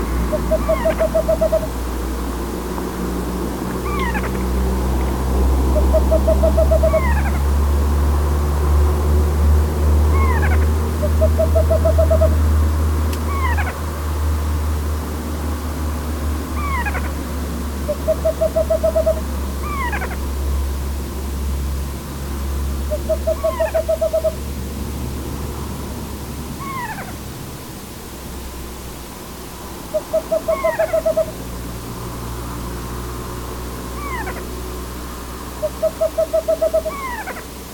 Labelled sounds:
Western Screech Owl (Megascops kennicottii)
- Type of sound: call, song
- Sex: female, male
- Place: Mile 8.95, Glendora Ridge Road, San Gabriel Mountains, Los Angeles County, California, United States
- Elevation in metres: 1300
- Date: 2018-05-06 21:26
- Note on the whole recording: Female solicitation calls, male bouncing ball calls, and probable mating sounds recorded at a range of about 10 meters. . Recorded on a north-facing slope with canyon live oak, bigcone Douglas-fir, California bay, and chaparral. Equipment: Sony PCM-M10, Sennheiser ME62, and a Telinga 0.56 m parabola (hand-held). Edits: trimmed and normalized to -3 dB